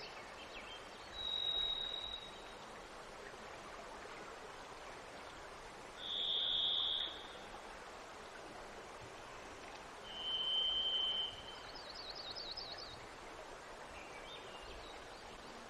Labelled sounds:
Varied Thrush (Ixoreus naevius)
- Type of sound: song